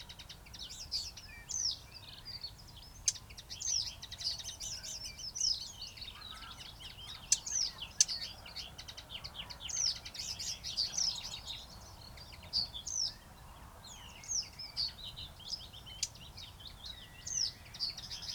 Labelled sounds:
Western Yellow Wagtail (Motacilla flava)